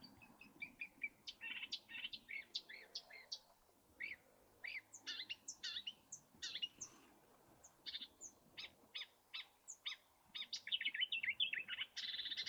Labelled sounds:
Marsh Warbler (Acrocephalus palustris)
- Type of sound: song